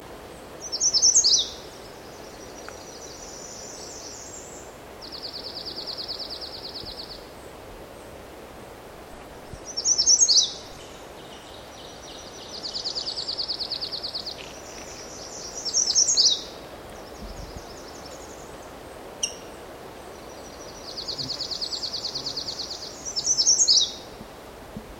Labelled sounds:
Magnolia Warbler (Setophaga magnolia)
- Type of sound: song
- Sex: male
- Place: Hammond Hill State Forest, Tompkins County, New York, United States
- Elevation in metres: 600
- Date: 2016-05-31 11:29
- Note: Recorded in an upland area with a mixed hardwood/coniferous forest. Recorded when it was above us. Modifications to the file: cropped. Equipment: Sony PCM-M10 recorder and a Sennheiser MKE-400 microphone